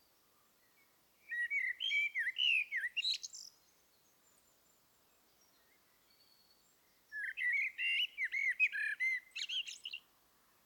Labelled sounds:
Common Blackbird (Turdus merula)
- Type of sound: song